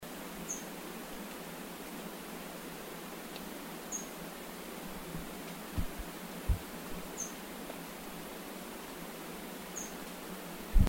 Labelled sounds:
Green-winged Saltator (Saltator similis)
- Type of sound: call
- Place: Serra do Mar State Park. Curucutú, Brazil
- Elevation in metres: 800
- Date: 2011-03-10 08:30